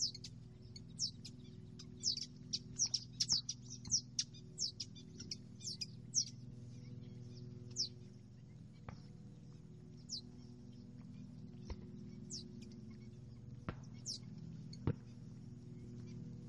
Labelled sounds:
Black-headed Weaver (Ploceus melanocephalus)